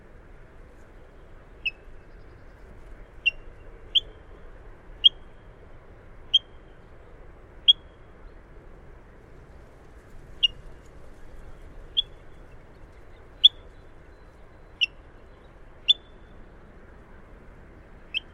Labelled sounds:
Little Grebe (Tachybaptus ruficollis)
- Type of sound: alarm call, call
- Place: Taberg station, Jönköping, Jönköpings län, Sweden
- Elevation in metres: 220
- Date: 2022-04-21 10:00